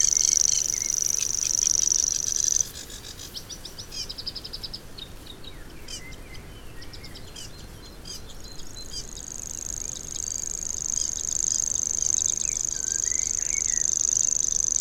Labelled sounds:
Sedge Warbler (Acrocephalus schoenobaenus)
- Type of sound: song